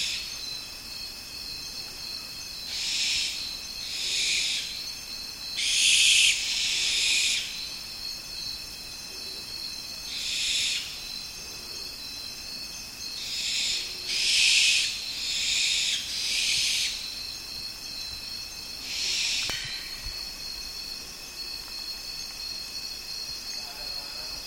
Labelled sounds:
Sulawesi Masked Owl (Tyto rosenbergii)
- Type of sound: call